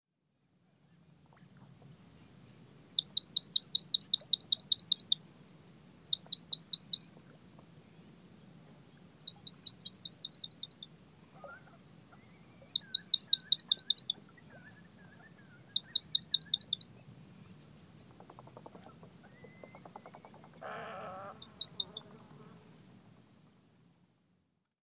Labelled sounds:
Common Sandpiper (Actitis hypoleucos)
- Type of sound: call, flight call
- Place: Jiuduansha Wetland National Nature Reserve, Shanghai, China
- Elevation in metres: 0
- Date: 2023-09-08 06:28